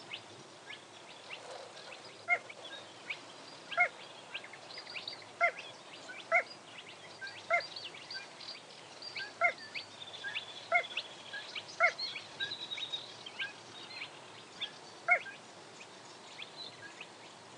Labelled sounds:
Little Crake (Zapornia parva)
- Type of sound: song